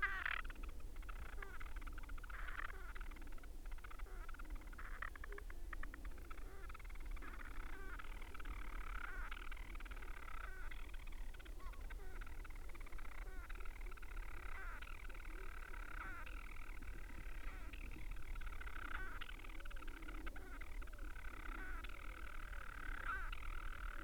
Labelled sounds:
European Storm Petrel (Hydrobates pelagicus)
- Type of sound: song